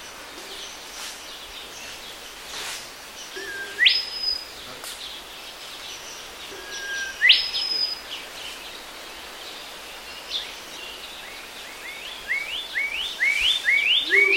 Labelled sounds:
Wallacean Whistler (Pachycephala arctitorquis)